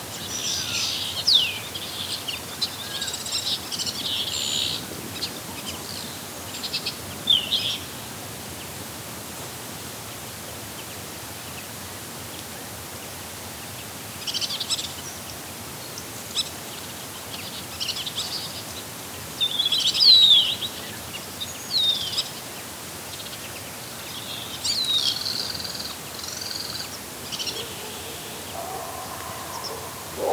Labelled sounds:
Spotless Starling (Sturnus unicolor)
- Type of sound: call, song
- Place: Santa Maria, Tavira, Faro, Portugal
- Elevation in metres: 10
- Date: 2018-12-12 16:51